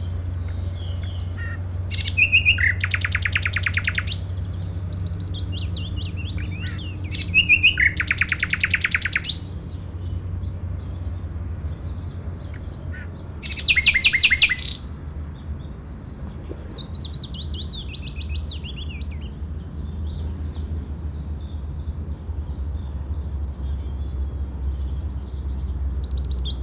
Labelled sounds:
Common Nightingale (Luscinia megarhynchos)
- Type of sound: song